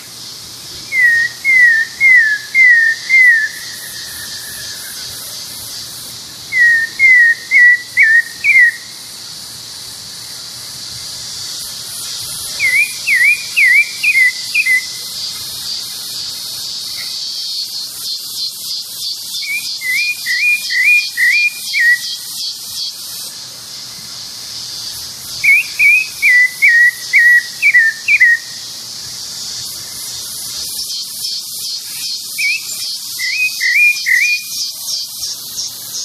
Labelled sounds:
Pale-breasted Thrush (Turdus leucomelas)
- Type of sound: song
- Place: Setor Samambaia, mata seca, perto da UFG-Agronomia, Goiânia-Goiás, Brazil
- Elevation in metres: 750
- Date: 2020-11-16 8:13